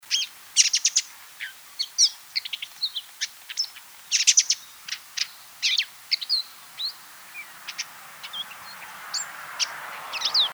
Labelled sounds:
Karoo Scrub Robin (Cercotrichas coryphoeus)
- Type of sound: song
- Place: Port Nolloth, Namakwa, Northern Cape, South Africa
- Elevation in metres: 130
- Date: 2017-09-13